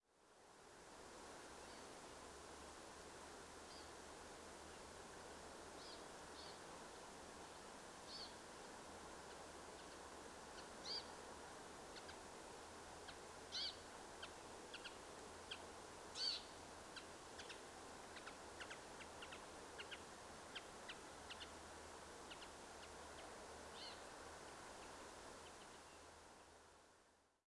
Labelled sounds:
Brambling (Fringilla montifringilla)
- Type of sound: call, flight call
- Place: Hällögern; Västerbotten, Sweden
- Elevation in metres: 0
- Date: 2022-10-16 07:00